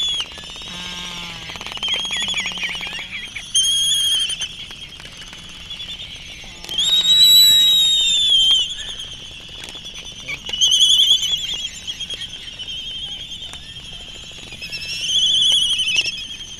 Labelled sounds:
Laysan Albatross (Phoebastria immutabilis)